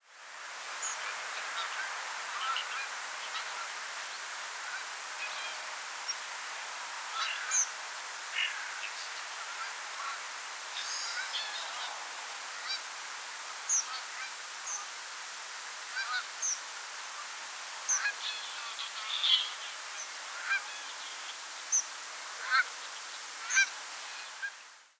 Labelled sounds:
Tree Pipit (Anthus trivialis)
- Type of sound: call, flight call
- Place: Tessenderlo, Limburg, Flanders, Belgium
- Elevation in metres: 20
- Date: 2021-08-24 06:35